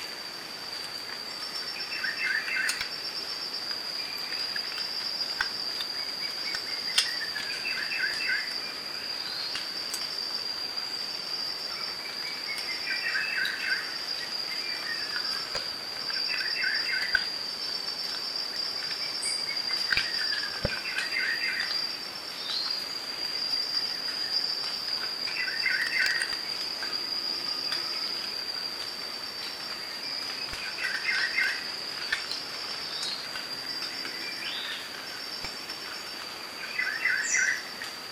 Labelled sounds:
Rufous-browed Peppershrike (Cyclarhis gujanensis)
- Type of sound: song